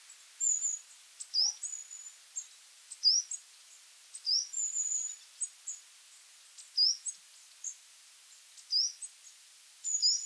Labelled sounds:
Long-tailed Tit (Aegithalos caudatus)
- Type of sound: call, duet
- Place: Gmina Łabowa (near Uhryń), nowosądecki, Małopolskie, Poland
- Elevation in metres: 900
- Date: 2021-03-14 05:30